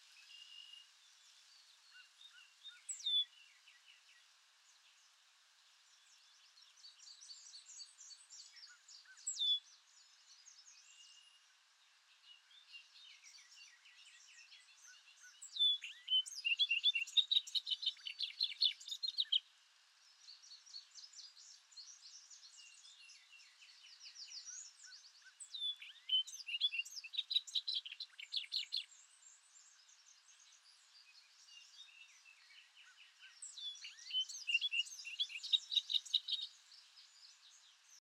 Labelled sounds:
Bobolink (Dolichonyx oryzivorus)
- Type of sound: song